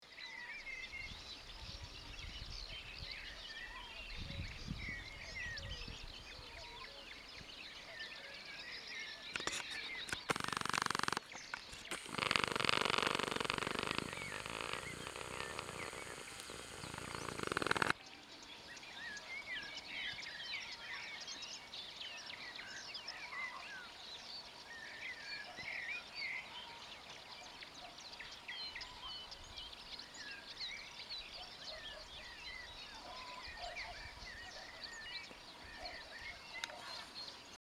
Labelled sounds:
Common Blackbird (Turdus merula)
- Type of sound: song
- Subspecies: merula
- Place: Toky, Pidvolochys'kyi district, Ternopil's'ka oblast, Ukraine
- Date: 2020-05-17 12:10